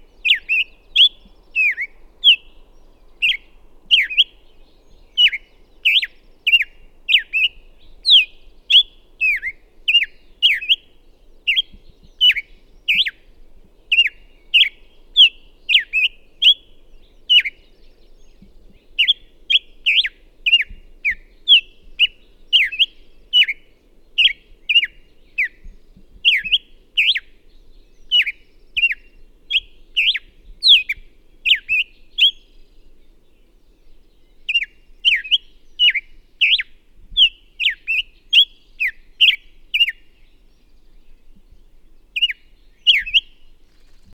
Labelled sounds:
Hepatic Tanager (Piranga hepatica)
- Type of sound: song